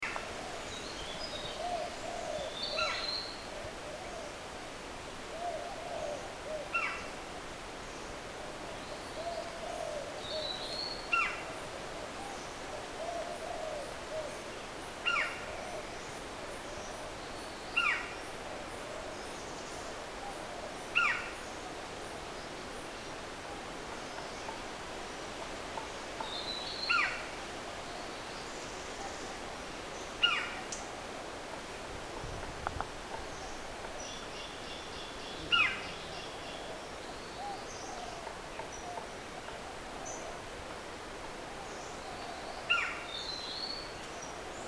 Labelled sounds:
White-bellied Woodpecker (Dryocopus javensis)
- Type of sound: call
- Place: Andong Bor Community Forest, Oddar Meanchey Province, Cambodia
- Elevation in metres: 65
- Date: 2010-11-08 06:40